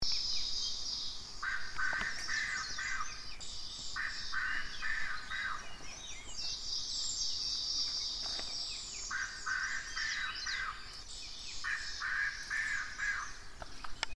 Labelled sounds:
Koklass Pheasant (Pucrasia macrolopha)
- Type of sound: call
- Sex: male
- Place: Kunjkhadak, Almora, Uttarakhand, India
- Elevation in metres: 2500
- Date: 2016-04-08 10:00